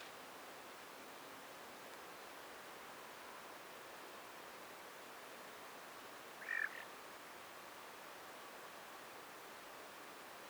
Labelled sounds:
Common Starling (Sturnus vulgaris)
- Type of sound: song